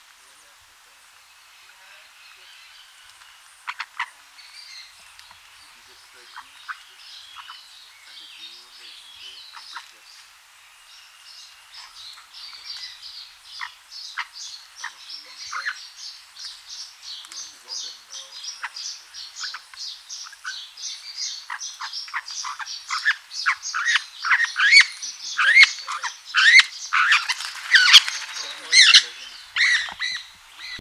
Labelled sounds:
Santa Marta Parakeet (Pyrrhura viridicata)
- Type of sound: call
- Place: Magdalena: San Lorenzo ridge, Sierra Nevada de Santa Marta, Colombia
- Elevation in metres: 2700
- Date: 2019-06-03 06:22
- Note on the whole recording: Two birds, near a nest site